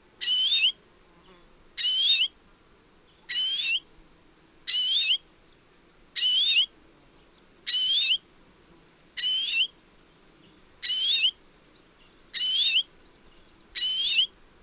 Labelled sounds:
European Greenfinch (Chloris chloris)
- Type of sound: alarm call